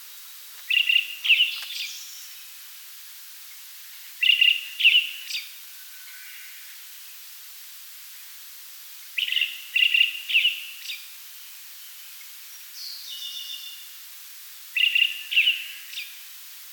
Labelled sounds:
Brown-headed Thrush (Turdus chrysolaus)
- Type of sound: song
- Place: Mount Fuji - Narusawa forest road, Japan
- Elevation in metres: 1600
- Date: 2018-05-21 18:20